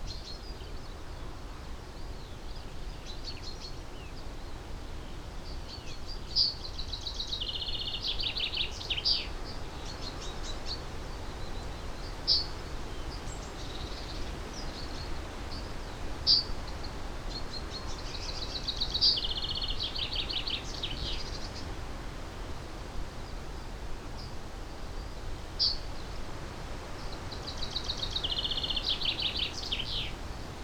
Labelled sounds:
Yellowhammer (Emberiza citrinella)
- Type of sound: call